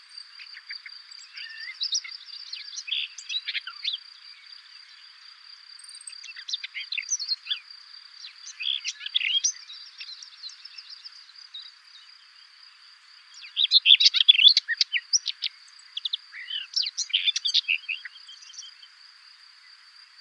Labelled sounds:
Common Whitethroat (Curruca communis)